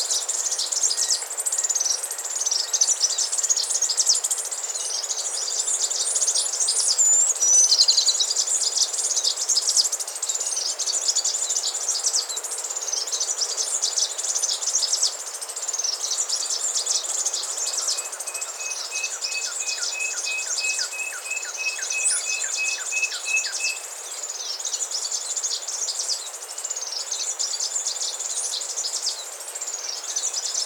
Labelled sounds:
Citrine Warbler (Myiothlypis luteoviridis)